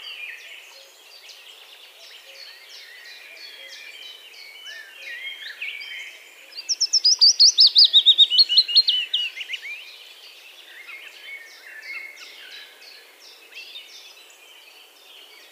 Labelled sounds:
Willow Warbler (Phylloscopus trochilus)
- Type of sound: song